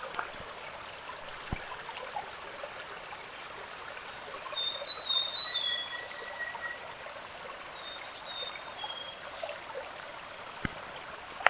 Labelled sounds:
Brown Fulvetta (Alcippe brunneicauda)
- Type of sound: song
- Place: Paya Maga, Sarawak, Borneo, Malaysia
- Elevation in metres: 800
- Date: 2018-05-06 10:00
- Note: Unseen